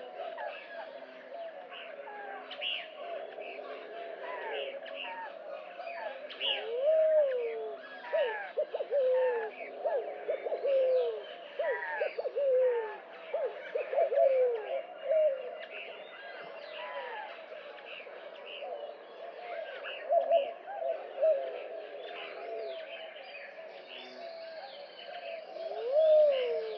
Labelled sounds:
Red-billed Pigeon (Patagioenas flavirostris)